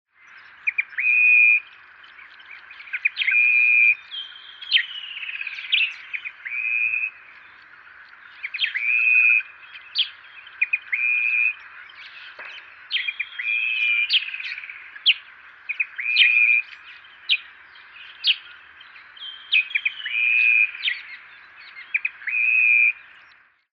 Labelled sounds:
Brubru (Nilaus afer)